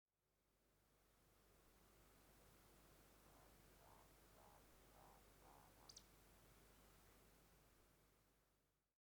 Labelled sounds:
Eurasian Woodcock (Scolopax rusticola)
- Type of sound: call
- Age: adult
- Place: Rùm, Highland Council, Scotland, United Kingdom
- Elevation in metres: 10
- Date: 2022-04-10 05:19